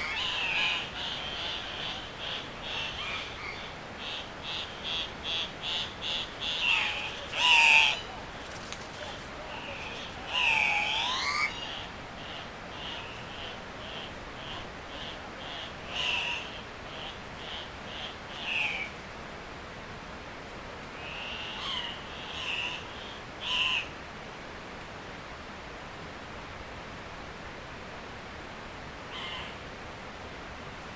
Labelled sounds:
Andean Cock-of-the-rock (Rupicola peruvianus)
- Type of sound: call